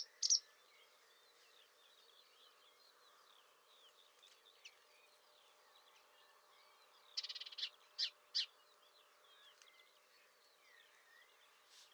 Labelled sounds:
Melodious Warbler (Hippolais polyglotta)
- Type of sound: song